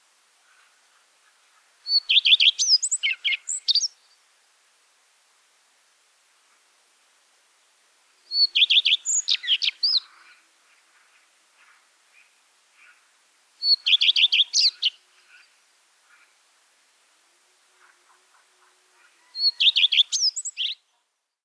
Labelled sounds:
Common Redstart (Phoenicurus phoenicurus)
- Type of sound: song